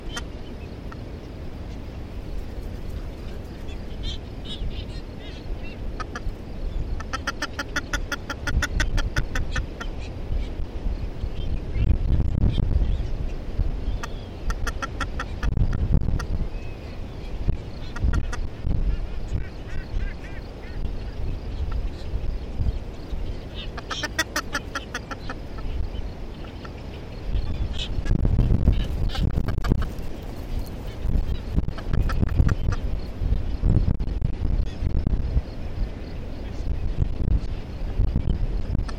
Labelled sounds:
Masked Booby (Sula dactylatra)
- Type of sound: begging call, call
- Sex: female, male
- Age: juvenile
- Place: Tromelin Island, France
- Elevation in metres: 10
- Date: 2013-04-24 10:00
- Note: Calls of adults with persistent begging calls of a juvenile